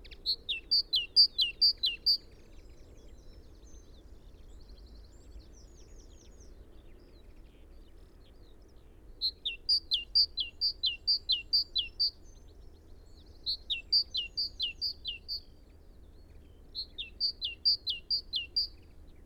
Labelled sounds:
Great Tit (Parus major)
- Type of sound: song